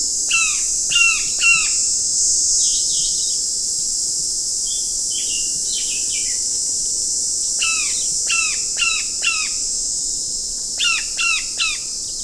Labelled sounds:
Brown Jay (Psilorhinus morio)
- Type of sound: call
- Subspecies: vociferus
- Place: Chemuyil predio el venado Tulum, Quintana Roo, Mexico
- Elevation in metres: 10
- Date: 2018-06-28 08:00